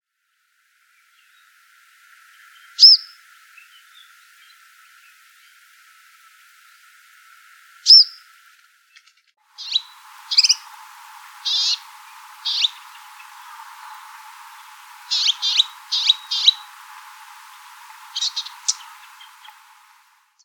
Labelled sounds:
White-bellied Sunbird (Cinnyris talatala)
- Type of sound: song
- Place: City of Matlosana (near Hartbeesfontein), Southern DC, North West, South Africa
- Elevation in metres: 1500
- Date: 2021-05-19 12:00